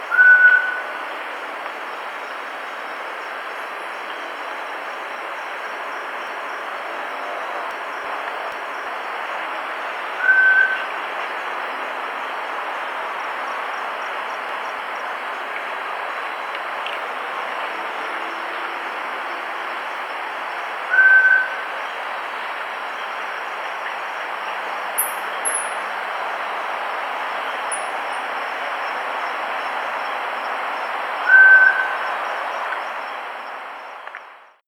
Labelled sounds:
Sulawesi Scops Owl (Otus manadensis)
- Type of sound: song